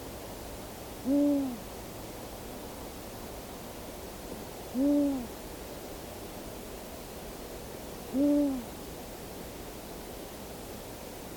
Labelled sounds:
Long-eared Owl (Asio otus)
- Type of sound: song